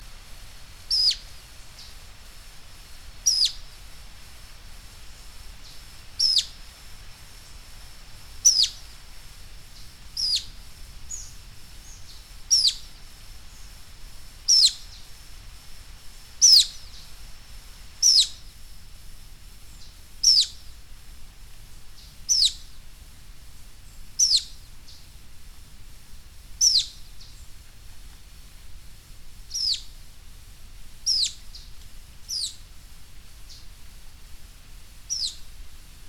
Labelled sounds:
Grey-bellied Spinetail (Synallaxis cinerascens)
- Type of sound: call
- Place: Algulhas Negras road, Rio de Janeiro, Brazil
- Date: 2004-07-31 08:30
- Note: ID certainty 100%. (Archiv. tape 328 side B track 23 seq. B)